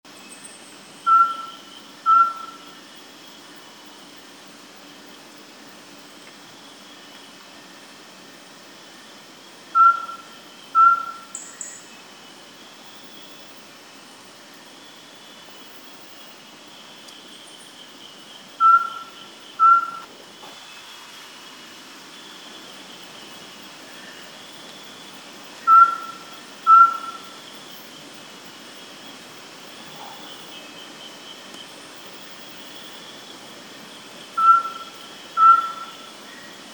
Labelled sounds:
Mountain Scops Owl (Otus spilocephalus)
- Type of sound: song
- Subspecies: luciae
- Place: Ranau District (near Kundasang), Bahagian Pantai Barat, Sabah, Malaysia
- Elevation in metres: 1800
- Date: 2023-08-09 20:22